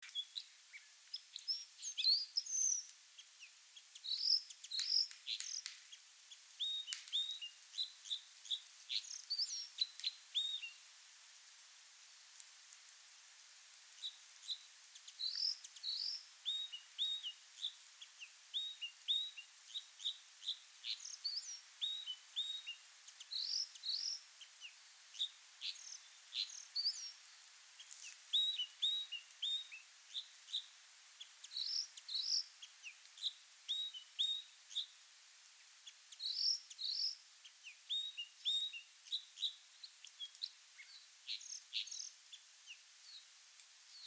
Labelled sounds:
Red Crossbill (Loxia curvirostra)
- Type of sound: song
- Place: Skyttorp-Knypplan, Sweden
- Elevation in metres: 200
- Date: 2010-03-14 14:00